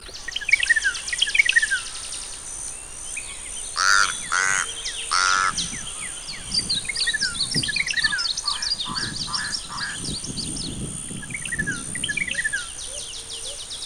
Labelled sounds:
White-bellied Wren (Uropsila leucogastra)
- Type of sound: song
- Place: La Pesca area, Tamaulipas, Mexico
- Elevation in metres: 0
- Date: 2000-06-10 07:00
- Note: ID certainty 100%. (Archiv. tape 105 side B track 13 seq. A)